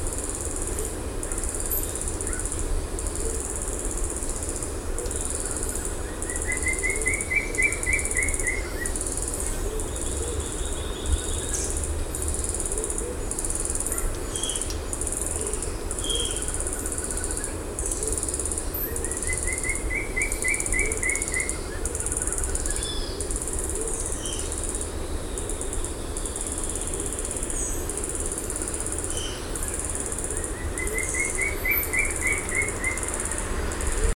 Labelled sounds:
Cocoa Woodcreeper (Xiphorhynchus susurrans)
- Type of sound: song